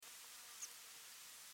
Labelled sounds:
Grey Wagtail (Motacilla cinerea)
- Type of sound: call
- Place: Arrondissement de Narbonne (near Gruissan), Aude, Occitanie, France
- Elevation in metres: 20
- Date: 2021-10-02 10:30